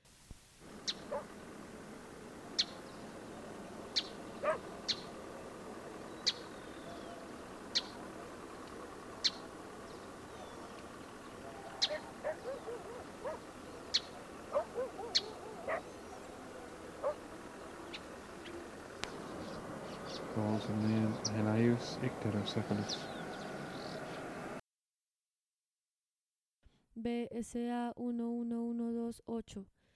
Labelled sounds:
Yellow-hooded Blackbird (Chrysomus icterocephalus)
- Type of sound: call
- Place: Cundinamarca, Bogotá D.C., Parque La Florida, Colombia
- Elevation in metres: 2600
- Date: 1994-01-22